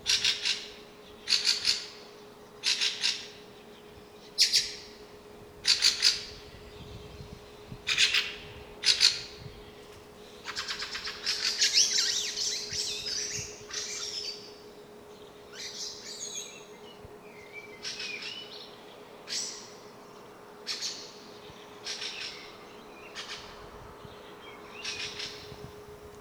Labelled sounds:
Fieldfare (Turdus pilaris)
- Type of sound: song